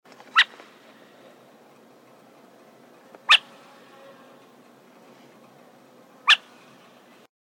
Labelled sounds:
Burrowing Owl (Athene cunicularia)
- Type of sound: call
- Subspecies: hypugaea
- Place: San Quintin (Estero), Baja California, Mexico
- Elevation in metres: 0
- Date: 2001-06-14 10:00